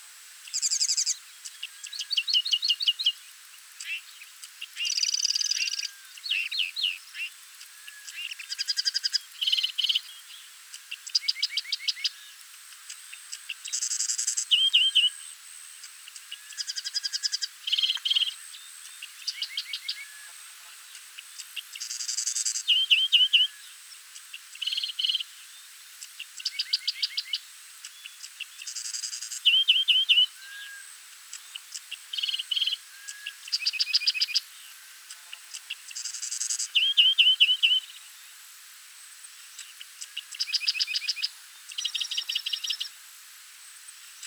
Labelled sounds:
Grass Wren (Cistothorus platensis)
- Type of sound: song